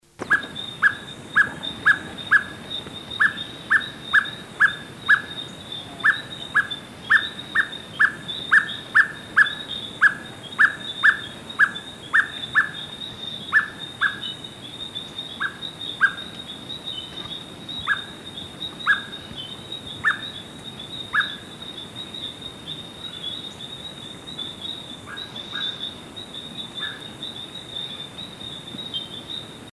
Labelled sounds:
Blackish Tapaculo (Scytalopus latrans)
- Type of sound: song
- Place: Tolima: 3 km W Roncesvalles, Colombia
- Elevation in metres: 2800
- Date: 2001-03-06 10:45